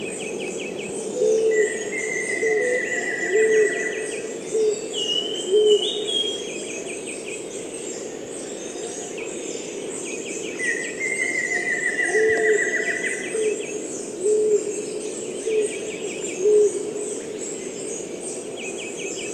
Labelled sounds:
Scaled Pigeon (Patagioenas speciosa)
- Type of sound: song
- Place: Bonampak, Chiapas, Mexico
- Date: 2003-04-09 08:30
- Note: ID certainty 100%. (Archiv. tape 163 side A track 6 seq. A)